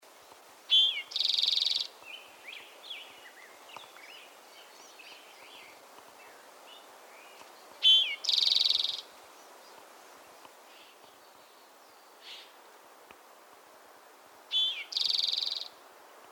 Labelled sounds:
Spotted Towhee (Pipilo maculatus)
- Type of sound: song
- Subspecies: montanus
- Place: Hunter Mountain, Death Valley National Park, Inyo County, United States
- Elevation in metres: 2200
- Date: 1995-05-12
- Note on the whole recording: Individual No 2 recorded today; a rather short introductory section